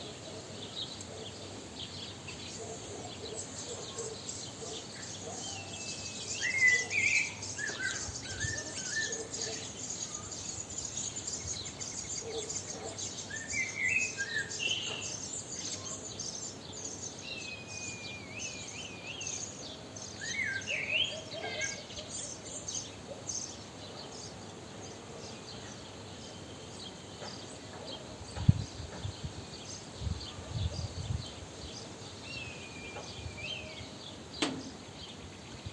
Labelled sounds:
Red Kite (Milvus milvus)
- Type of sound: call